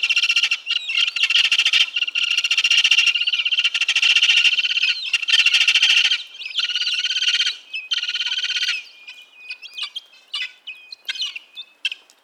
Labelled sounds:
Vulturine Guineafowl (Acryllium vulturinum)